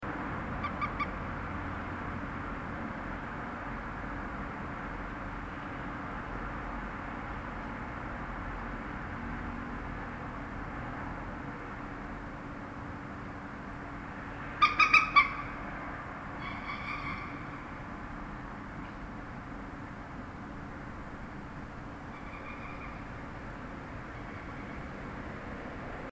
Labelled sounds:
Common Moorhen (Gallinula chloropus)
- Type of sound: flight call
- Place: Mecklenburg-Vorpommern (near Greifswald), Mecklenburg-Vorpommern, Germany
- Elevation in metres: 0
- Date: 2017-03-30 22:00